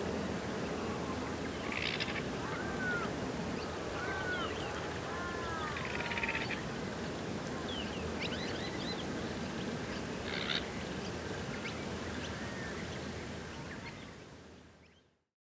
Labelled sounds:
Ground Cuckooshrike (Coracina maxima)
- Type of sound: call